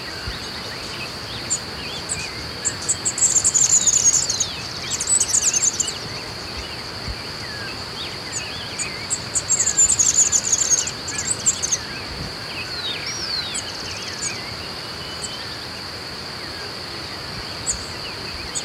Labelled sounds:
Masked Flowerpiercer (Diglossa cyanea)
- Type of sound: song